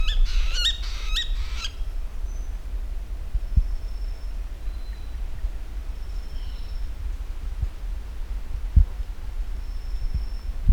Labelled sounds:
Yellow-fronted Woodpecker (Melanerpes flavifrons)
- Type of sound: drumming, song
- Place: Marliéria, Minas Gerais, Brazil
- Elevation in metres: 550
- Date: 2016-07-30 11:00